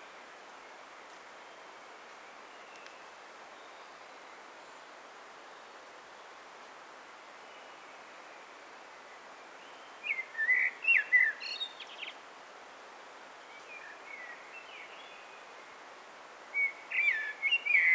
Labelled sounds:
Common Blackbird (Turdus merula)
- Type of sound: song